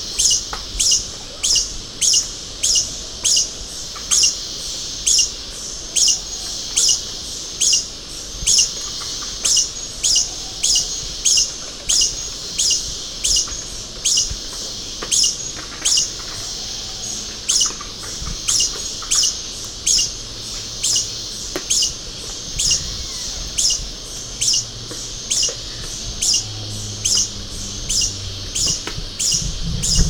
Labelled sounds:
Long-billed Hermit (Phaethornis longirostris)
- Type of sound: song